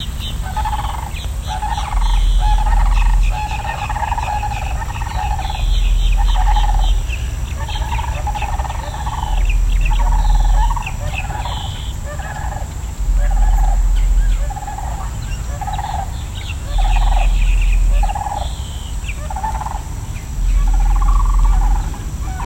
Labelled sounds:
Sandhill Crane (Antigone canadensis)
- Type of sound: call
- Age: adult
- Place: Fort Myers, Lee County, Florida, United States
- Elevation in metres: 0
- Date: 2018-12-29 17:30
- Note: Recorded with Voice Memos on iPhone7, normalized to -3dB and converted to mp3. Beginning and end trimmed to remove noises by the recordist but otherwise no modifications